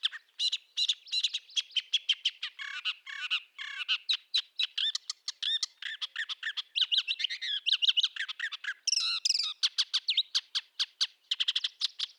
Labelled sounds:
Thick-billed Warbler (Arundinax aedon)
- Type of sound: song